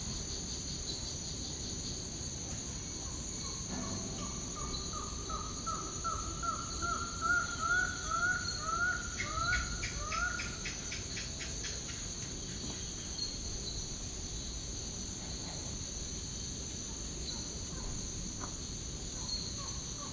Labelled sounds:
Collared Forest Falcon (Micrastur semitorquatus)
- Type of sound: song
- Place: Kekoldi, Talamanca, Limón, Costa Rica
- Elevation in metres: 170
- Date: 2016-11-09 17:30
- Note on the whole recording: Siempre llegaba en lo hora crepuscular a dormir cerca de la torre de Observación Kekoldi